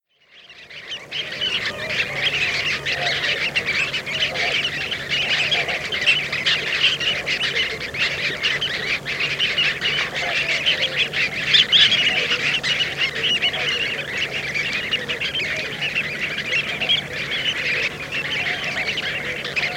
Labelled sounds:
Dunlin (Calidris alpina)
- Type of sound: Feeding Flock
- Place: Ebro Delta, Catalonia, Spain
- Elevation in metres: 0
- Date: 2020-01-05 11:30